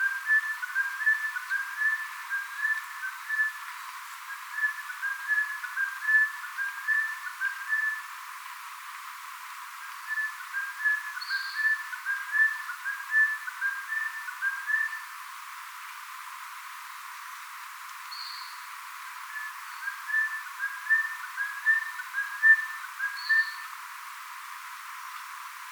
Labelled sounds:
Rüppell's Robin-Chat (Cossypha semirufa)
- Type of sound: song
- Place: Kirinyaga County, Kenya
- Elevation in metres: 2100
- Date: 2022-04-15 18:00